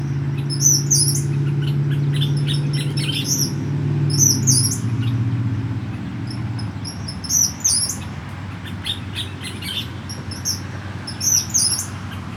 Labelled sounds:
Eastern Kingbird (Tyrannus tyrannus)
- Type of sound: call, song
- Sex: male
- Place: 10 (near Bossier City), Bossier Parish, Louisiana, United States
- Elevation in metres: 50
- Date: 2015-06-01 05:33
- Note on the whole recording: Fol XC323767 Moved closer to male Eastern Kingbird giving dawn song adjacent Scissor-tailed Fly, also giving dawn song- from same large river birch near parking lot. Characteristics data regarding E Kingbird song, not calls. Rarely does Eastern Kingbird begin very long before dawn, although this bird and one other began shortly before 0500 this day